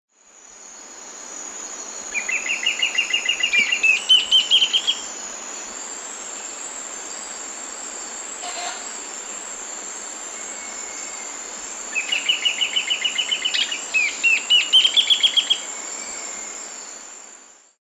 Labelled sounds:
Dusky Antbird (Cercomacroides tyrannina)
- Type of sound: duet
- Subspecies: tyrannina
- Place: Esmeraldas: Charco Vicente, Río San Miguel, near Cotacachi-Cayapas Ecological Reserve, Ecuador
- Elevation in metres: 70